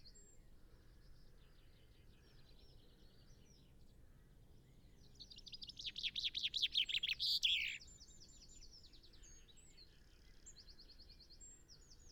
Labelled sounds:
Common Chaffinch (Fringilla coelebs)